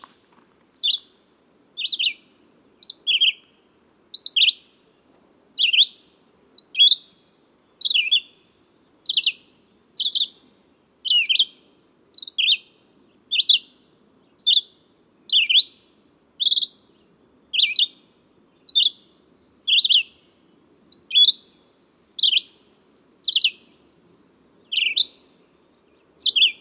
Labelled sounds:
Red-eyed Vireo (Vireo olivaceus)
- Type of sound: song
- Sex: male
- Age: adult
- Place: along Turbine Access Road, Dixville, Coos County, New Hampshire, United States
- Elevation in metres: 440
- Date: 2021-06-17 05:00